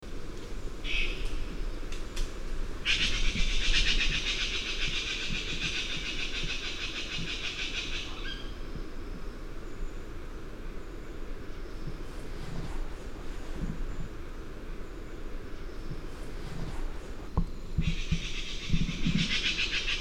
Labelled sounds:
White-winged Magpie (Urocissa whiteheadi)
- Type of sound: call
- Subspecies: xanthomelana
- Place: Mang Canh, Kon Tum Province, Vietnam
- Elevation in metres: 1280
- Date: 2017-02-12 16:45
- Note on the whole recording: Bird calling from rather far, not seen. Quite sure this is WWM but not 100%. Actual coordinates of location of this recording are (14.657, 108.257), i.e., the XC coordinates for Mang Canh forest are not very precise